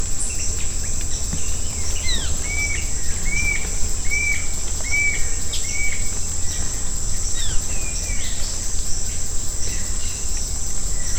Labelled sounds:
Sclater's Antwren (Myrmotherula sclateri)
- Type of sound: song
- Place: CICRA, PE, Peru
- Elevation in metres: 350
- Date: 2007-10-04 08:00
- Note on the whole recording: track T1382. Habitat: Carrizo/Terra firme. Weather: humid, cloudy/smoky. Perch height: 12m. Distance to observer: 10m. Id-ed by: Voice. Sex of main vocalizer: ?. Number vocalizing: 1